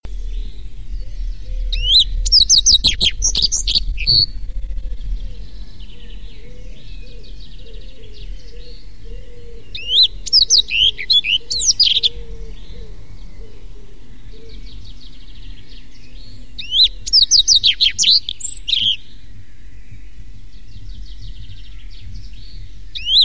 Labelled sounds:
Common Redstart (Phoenicurus phoenicurus)
- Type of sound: song
- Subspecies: phoenicurus
- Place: Plaine du Fort des Moulins, Foret de Fontainebleau (parcelle 385), Seine-et-Marne, Île-de-France, France
- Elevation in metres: 90
- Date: 1984-06-11 05:30
- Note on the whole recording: Same bird as XC442094. A very special singer, so its identity has been checked carefully. In all cases introduction is based on one or two Western Bonelli Warbler calls; the rest of the sentence is still composed of imitations (Pied Flycatcher...). Habitat : mature forest, mostly deciduous. Recorded with Uher tape recorder